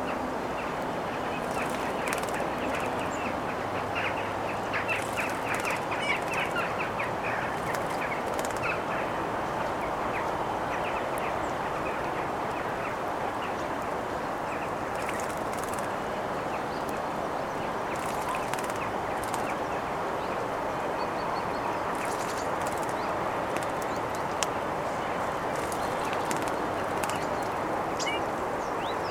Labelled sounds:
Eurasian Bullfinch (Pyrrhula pyrrhula)
- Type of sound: wingbeats of bathing